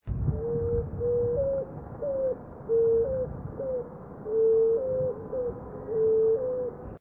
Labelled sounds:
West Peruvian Dove (Zenaida meloda)
- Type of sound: song
- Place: San Pedro de Atacama, El Loa, Región de Antofagasta, Chile
- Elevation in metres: 2400
- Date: 1999-11-16 07:00